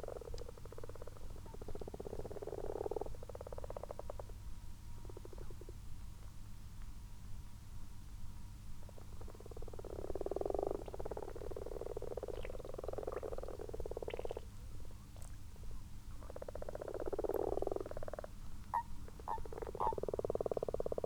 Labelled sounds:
Common Frog (Rana temporaria)
- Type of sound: advertisement call